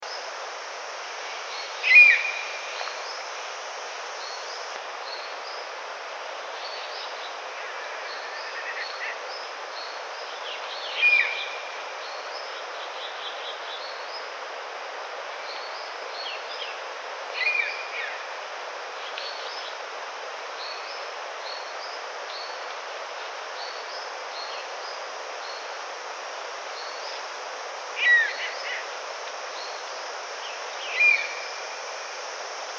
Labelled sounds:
Crested Serpent Eagle (Spilornis cheela)
- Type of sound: flight call
- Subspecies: bido
- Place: Gunung Halimun National Park, Java, Indonesia
- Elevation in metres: 1000
- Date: 2012-11-02 11:00